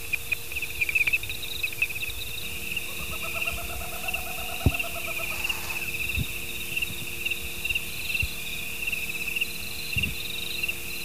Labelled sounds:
Koepcke's Screech Owl (Megascops koepckeae)
- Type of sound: song